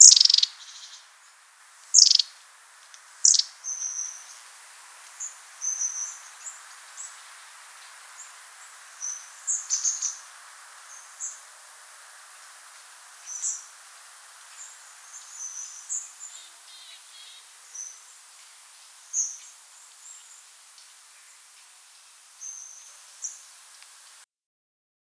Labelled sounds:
Long-tailed Tit (Aegithalos caudatus)